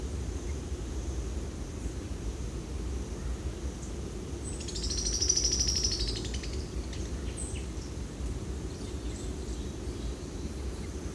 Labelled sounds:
Sharp-billed Treehunter (Heliobletus contaminatus)
- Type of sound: song
- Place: Rua das Amoreiras, Reserva Florestal Morro Grande, São Lourenço da Serra, São Paulo, Brazil
- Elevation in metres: 1000
- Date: 2020-09-24 08:13